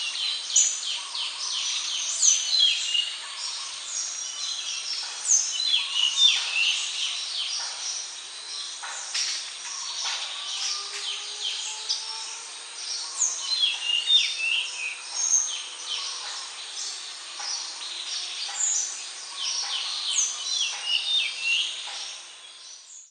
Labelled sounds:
Hainan Blue Flycatcher (Cyornis hainanus)
- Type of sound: song